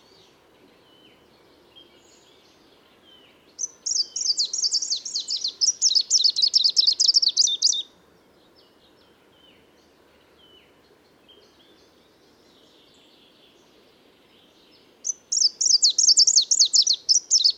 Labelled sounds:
Greenish Warbler (Phylloscopus trochiloides)
- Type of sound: song